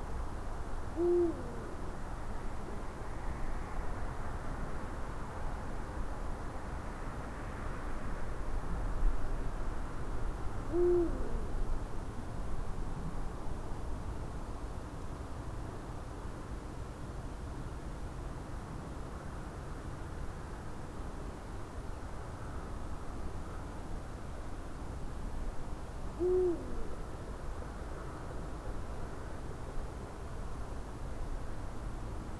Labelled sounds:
Eurasian Eagle-Owl (Bubo bubo)
- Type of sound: song